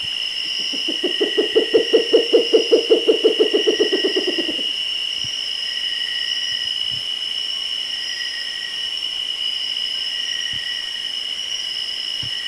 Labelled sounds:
Mottled Owl (Strix virgata)
- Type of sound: song
- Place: Arroyo Santa Barbara, Reserva Monte Mojino, Sonora, Mexico
- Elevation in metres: 800
- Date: 2016-12-15 20:30